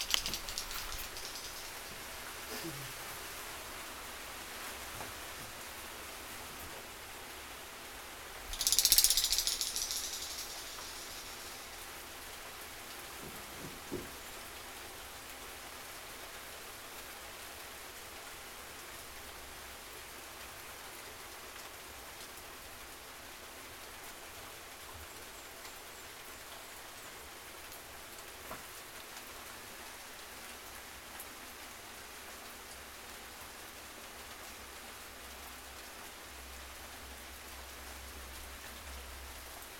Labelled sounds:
Ameline Swiftlet (Aerodramus amelis)
- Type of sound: masl approx echo location
- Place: Dinigat Island, Philippines
- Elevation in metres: 5
- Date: 2018-05-25 12:00
- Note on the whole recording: Medium size dark swift -bluish-black back no white rump. Echo locating on exiting a cave